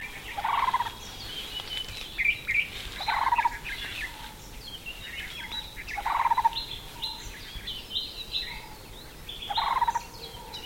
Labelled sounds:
Lineated Barbet (Psilopogon lineatus)
- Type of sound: call
- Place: Narendrapur, India
- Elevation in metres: 0
- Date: 2013-03-17 07:30
- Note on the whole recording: Recorded on a clear morning in a garden near a village in Shyamkhola near Narendrapur